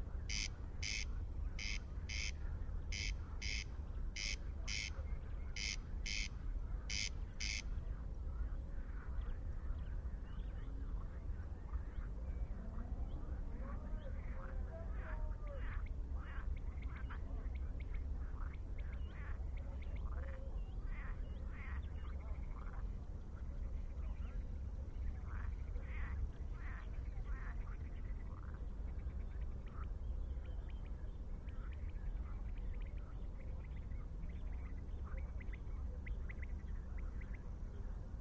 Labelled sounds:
Corn Crake (Crex crex)
- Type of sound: song